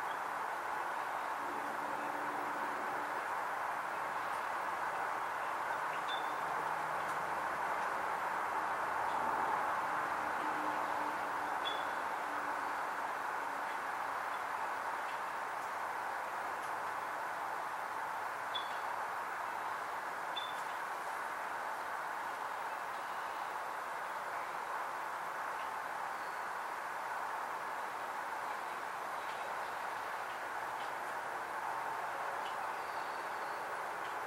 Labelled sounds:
Red-winged Blackbird (Agelaius phoeniceus)